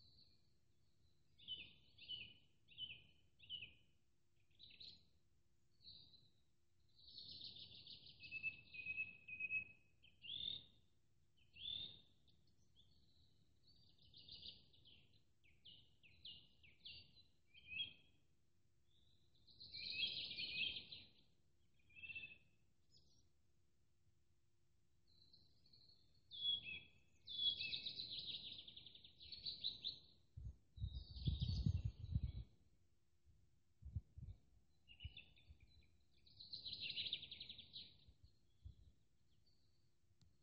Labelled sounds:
Common Chaffinch (Fringilla coelebs)
- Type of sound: song